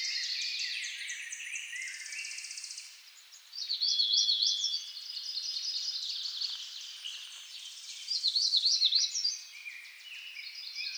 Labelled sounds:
Magnolia Warbler (Setophaga magnolia)
- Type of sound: song